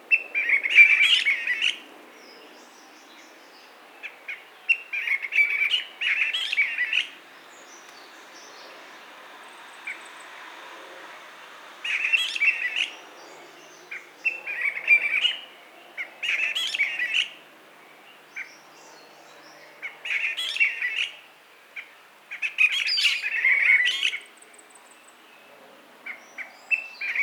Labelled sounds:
Reunion Bulbul (Hypsipetes borbonicus)